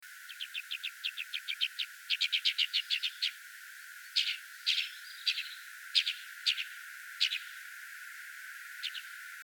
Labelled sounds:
Alpine Accentor (Prunella collaris)
- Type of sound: call
- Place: Orcières, Hautes-Alpes, Provence-Alpes-Côte d'Azur, France
- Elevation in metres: 2700
- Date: 2013-07-13 12:30
- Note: An adult, in local flight. Nagra Ares II and Sennheiser ME66